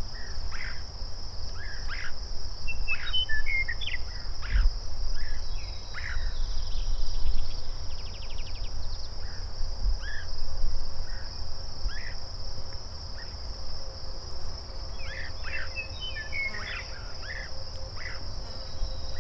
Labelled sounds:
Red-headed Woodpecker (Melanerpes erythrocephalus)
- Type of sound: call